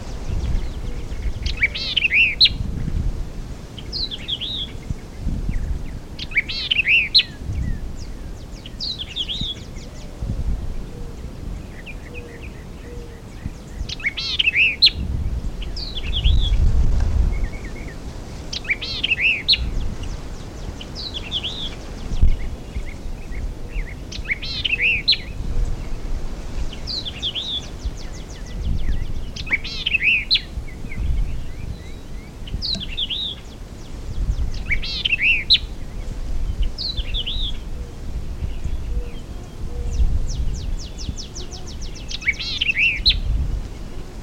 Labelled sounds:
White-eyed Vireo (Vireo griseus)
- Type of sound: song